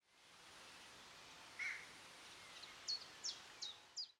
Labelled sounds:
Little Bittern (Ixobrychus minutus)
- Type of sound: call
- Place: Arrondissement Hasselt (near Zonhoven), Limburg, Flanders, Belgium
- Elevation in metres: 40
- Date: 2022-07-04 13:00